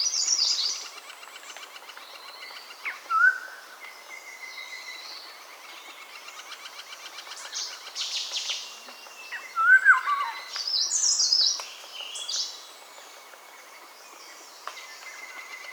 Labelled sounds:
Maroon Oriole (Oriolus traillii)
- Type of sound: song